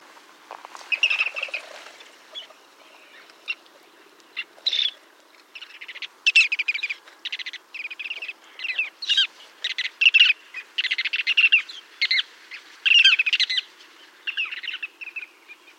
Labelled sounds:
Ruddy Turnstone (Arenaria interpres)
- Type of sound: call, song
- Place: Balsnes, Tromsø, Troms, Norway
- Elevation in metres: 0
- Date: 2018-05-25 18:00
- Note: Zoom F4 Telinga MK2 parabola